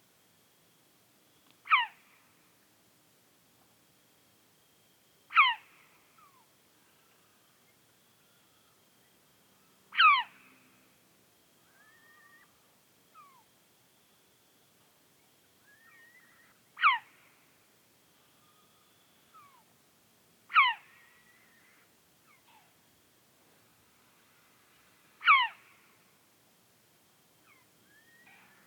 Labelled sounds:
Australian Owlet-nightjar (Aegotheles cristatus)
- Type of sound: call